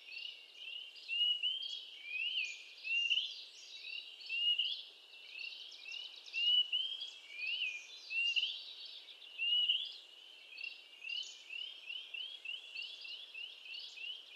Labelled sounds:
Greater Pewee (Contopus pertinax)
- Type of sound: dawn song